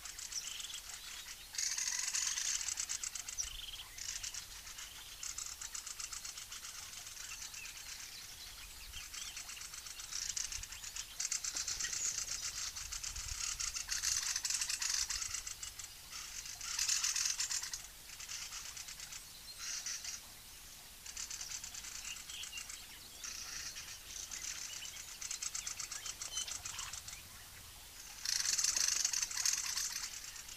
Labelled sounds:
Mistle Thrush (Turdus viscivorus)